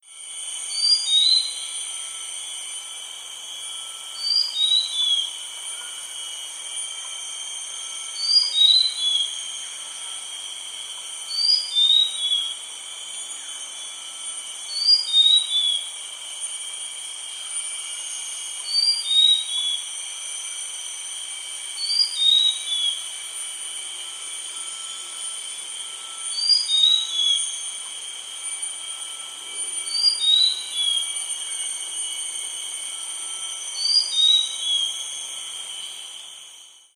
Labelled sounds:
Grey-chested Jungle Flycatcher (Cyornis umbratilis)
- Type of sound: song
- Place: Hutan Lipur Panti, Johor, Malaysia
- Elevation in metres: 50
- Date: 2019-08-10 16:30